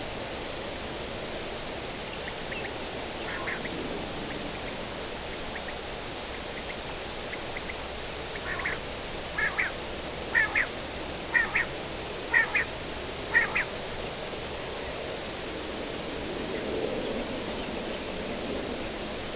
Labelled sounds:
Common Quail (Coturnix coturnix)
- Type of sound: song